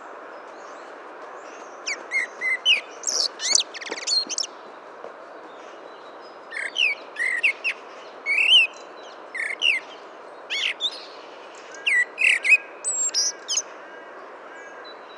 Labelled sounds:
Common Blackbird (Turdus merula)
- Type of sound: song